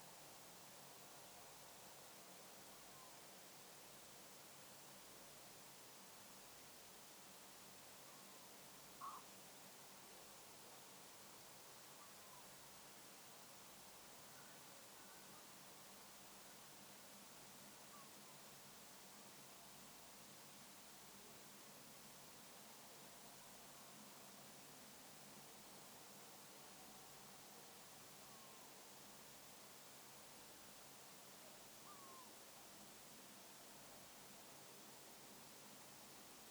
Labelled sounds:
Eurasian Bittern (Botaurus stellaris)
- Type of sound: nocturnal flight call